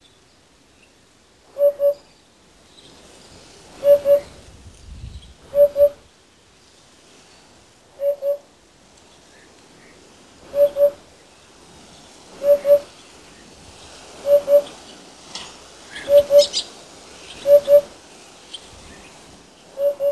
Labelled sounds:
Eurasian Hoopoe (Upupa epops)
- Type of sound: song
- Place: Località Poderone, Magliano in Toscana, Grosseto, Italy
- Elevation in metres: 130
- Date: 2005-05-29 15:00
- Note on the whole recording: Less typical 2 notes song